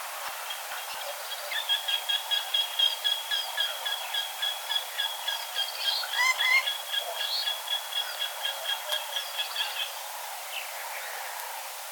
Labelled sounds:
Nubian Woodpecker (Campethera nubica)
- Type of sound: call
- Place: Serengeti, Mara Region, Tanzania
- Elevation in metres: 1400
- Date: 2018-06-12 07:00
- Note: Near the camp, at 7h. Maybe Vanellus coronatus but I do not really believe it. Thank you in advance for your help. Bernard ID by James Bradley